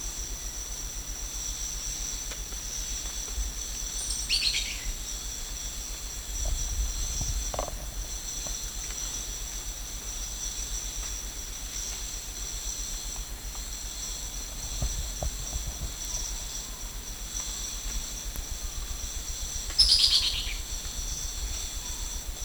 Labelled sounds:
Olivaceous Flatbill (Rhynchocyclus olivaceus)
- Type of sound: song